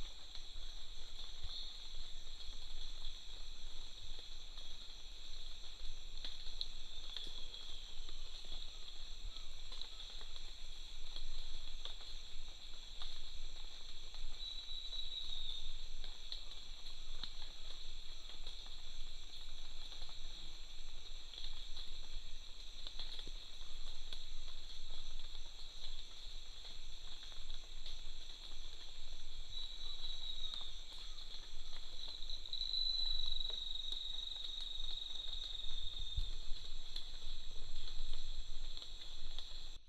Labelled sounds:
Semicollared Puffbird (Malacoptila semicincta)
- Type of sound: song